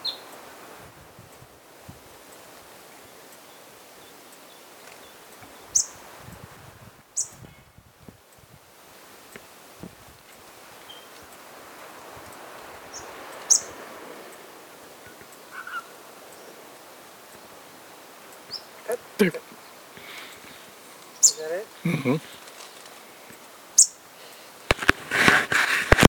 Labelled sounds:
Noisy Scrubbird (Atrichornis clamosus)